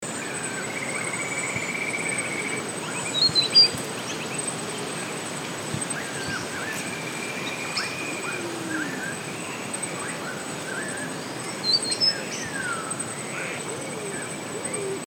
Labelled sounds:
Golden-bellied Flyrobin (Microeca hemixantha)
- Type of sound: song
- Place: Tanimbar Islands: Site 2 Yamdena, Maluku, Indonesia
- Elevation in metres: 60
- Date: 2012-08-19 17:00
- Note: In very degraded forest with some taller trees and small areas of more open understorey